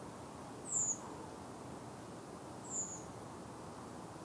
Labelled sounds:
Redwing (Turdus iliacus)
- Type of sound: flight call
- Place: Arnhem, Arnhem, Gelderland, Netherlands
- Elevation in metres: 10
- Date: 2015-11-09 00:17